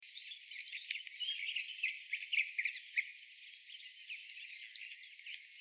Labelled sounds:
Copper Sunbird (Cinnyris cupreus)
- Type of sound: call
- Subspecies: cupreus
- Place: Nandi County, Kenya
- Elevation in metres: 1450
- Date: 2016-10-27 10:20